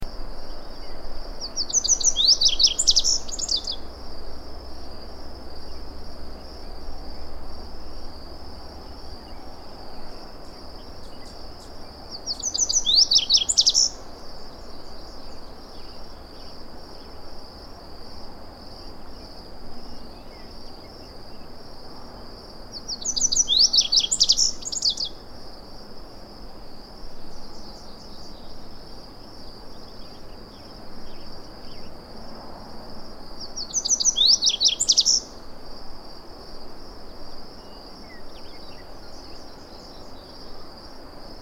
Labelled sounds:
Lazuli Bunting (Passerina amoena)
- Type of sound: song
- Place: Spring Brook Trail, El Dorado Spgs, Boulder County, Colorado, United States
- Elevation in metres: 1800
- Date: 2014-06-12 07:20
- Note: Natural song by bird singing from mid-sized shrubs and small trees along main trail